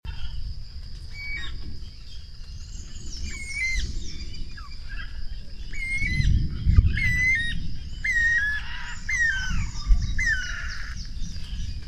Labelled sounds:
Guira Cuckoo (Guira guira)
- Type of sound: call, song
- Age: adult
- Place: Barba Azul Nature Reserve, Beni, Bolivia
- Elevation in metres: 150
- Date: 2021-11-16 14:55